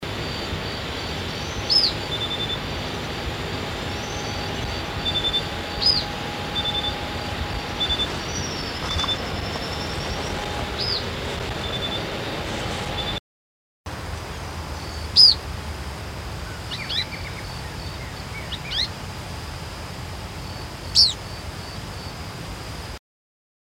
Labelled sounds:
Coopmans's Elaenia (Elaenia brachyptera)
- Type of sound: call
- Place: Napo: Río Quijos at El Salado oil pumping station, Ecuador
- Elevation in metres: 1277
- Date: 2014-03-04 06:00
- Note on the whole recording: Last parts after playback. In Tessaria shrubs